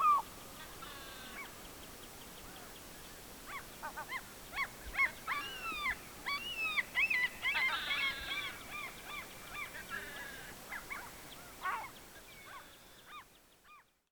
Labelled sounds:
European Herring Gull (Larus argentatus)